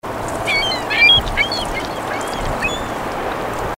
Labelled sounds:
Ring-billed Gull (Larus delawarensis)
- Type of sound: call
- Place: Fort Loudon Dam, Lenoir City, Tennessee, United States
- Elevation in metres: 100
- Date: 2011-02-06